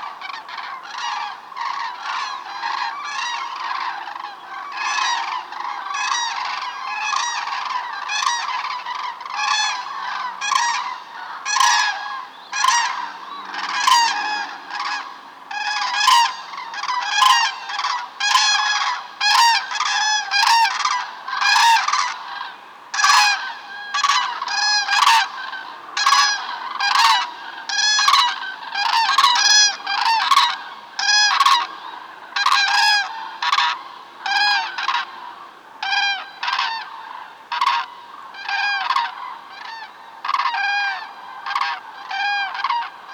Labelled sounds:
Common Crane (Grus grus)
- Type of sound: nocturnal flight call